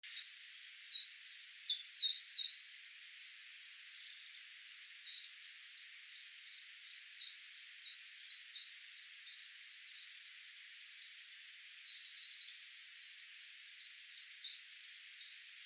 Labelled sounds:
Common Chiffchaff (Phylloscopus collybita)
- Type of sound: call, song
- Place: augsburg-siebentischwald-ehem. behringer hof, Germany
- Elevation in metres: 500
- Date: 2017-03-29 13:00
- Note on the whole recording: "..& Tretcalls" -- in mixed forest ...sound was trapped -habi: WESTatBUAbush